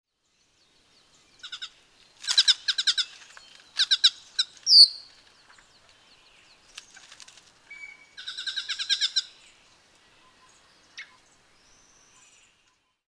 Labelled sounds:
Blue Whistling Thrush (Myophonus caeruleus)
- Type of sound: call
- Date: 2019-04-20 5:56